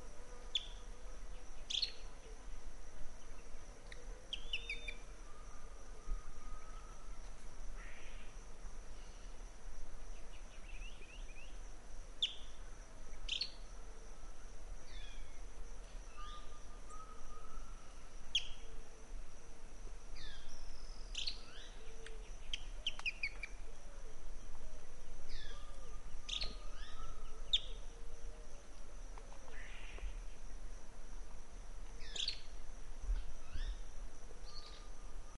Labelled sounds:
Pearly-vented Tody-Tyrant (Hemitriccus margaritaceiventer)
- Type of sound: song